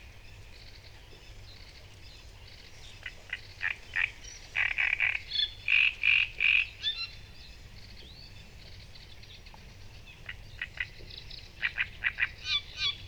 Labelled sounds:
Great Reed Warbler (Acrocephalus arundinaceus)
- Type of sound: song